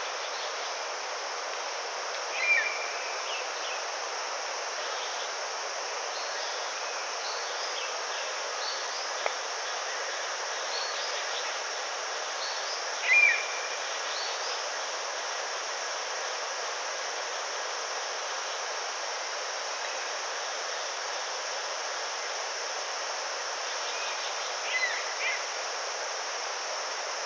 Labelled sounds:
Crested Serpent Eagle (Spilornis cheela)
- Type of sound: flight call